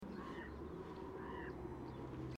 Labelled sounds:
Fan-tailed Raven (Corvus rhipidurus)
- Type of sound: call
- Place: Abha, Abha, Aseer Province, Saudi Arabia
- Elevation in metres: 2400
- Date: 2022-08-17 08:30